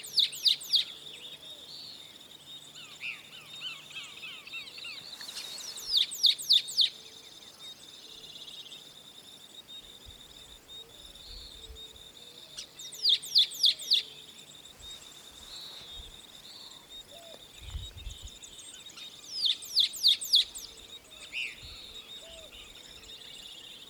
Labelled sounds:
Canyon Towhee (Melozone fusca)